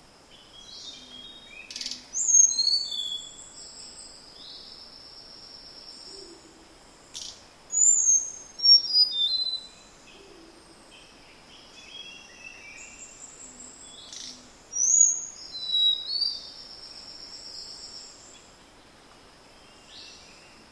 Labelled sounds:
White-throated Jungle Flycatcher (Vauriella albigularis)
- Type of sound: song